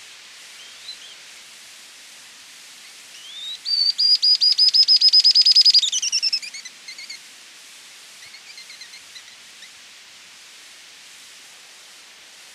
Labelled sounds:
Itatiaia Spinetail (Asthenes moreirae)
- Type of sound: song